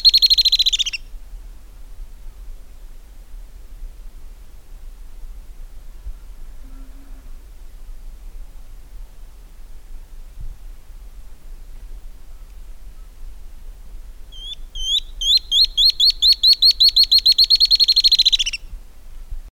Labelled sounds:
Vilcabamba Thistletail (Asthenes vilcabambae)
- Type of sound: song